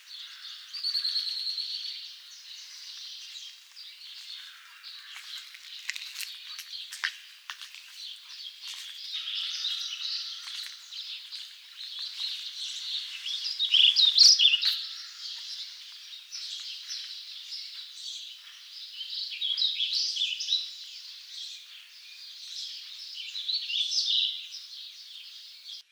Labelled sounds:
Warbling Vireo (Vireo gilvus)
- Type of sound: song